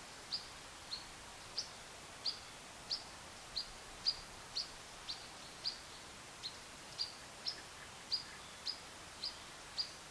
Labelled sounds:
European Pied Flycatcher (Ficedula hypoleuca)
- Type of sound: call